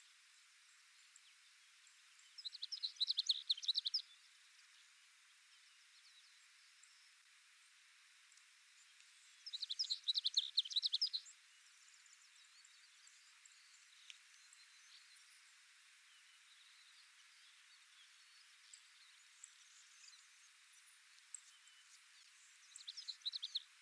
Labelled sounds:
Bell's Sparrow (Artemisiospiza belli)